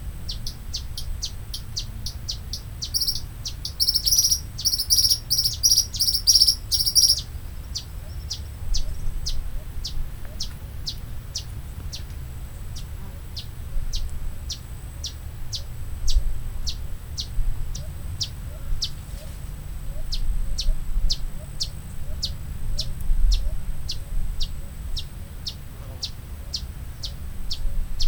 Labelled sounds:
Common Tody-Flycatcher (Todirostrum cinereum)
- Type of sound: song